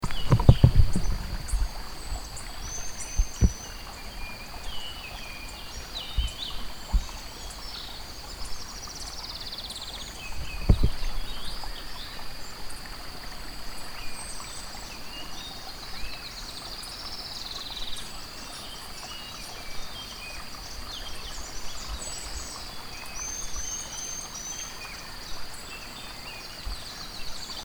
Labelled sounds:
Buff-banded Tyrannulet (Mecocerculus hellmayri)
- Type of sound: song
- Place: Alto del Monolito, PN Calilegua, Jujuy, Argentina
- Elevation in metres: 1900
- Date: 2013-01-25 11:00